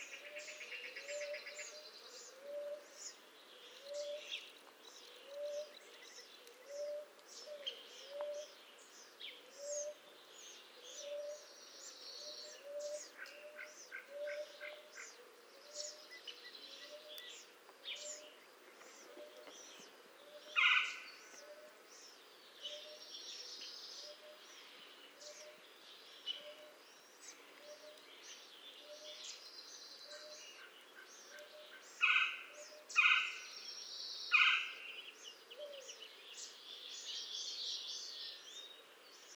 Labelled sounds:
Common Ground Dove (Columbina passerina)
- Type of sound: song